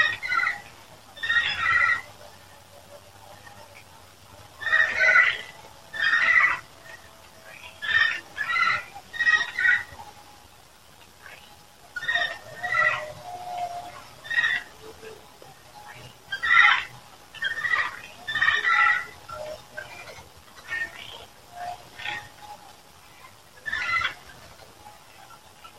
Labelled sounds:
Eurasian Jay (Garrulus glandarius)